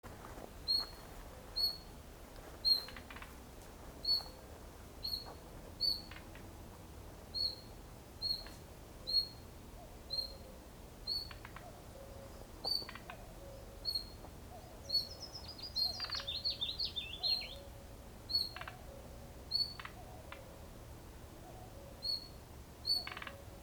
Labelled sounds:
Thrush Nightingale (Luscinia luscinia)
- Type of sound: alarm call
- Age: adult
- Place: Shanary, Cheboksarskiy Rayon, Chuvashia Republic, Russian Federation
- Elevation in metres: 130
- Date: 2023-06-23 17:00